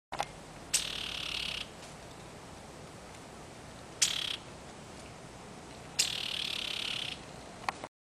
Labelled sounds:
Rufous-capped Spinetail (Synallaxis ruficapilla)
- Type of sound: call
- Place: São bento do Sul, Brazil
- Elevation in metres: 800
- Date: 2006-08-07 13:40